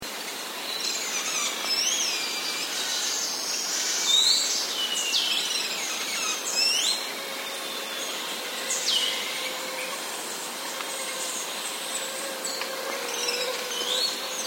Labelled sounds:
Pink-throated Becard (Pachyramphus minor)
- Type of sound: call
- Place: Río Ichoa; Carrasco NP, Cochabamba, Bolivia
- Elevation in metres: 400
- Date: 1997-09-14 10:04
- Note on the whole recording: At least two birds in a canopy mixed flock